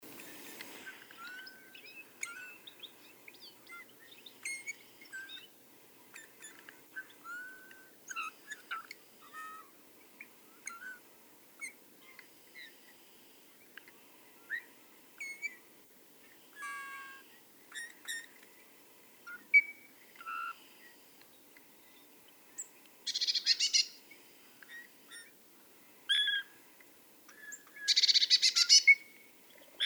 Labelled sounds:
Eurasian Bullfinch (Pyrrhula pyrrhula)
- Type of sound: song
- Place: Stange, Hedmark, Norway
- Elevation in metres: 150
- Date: 2022-02-20 14:20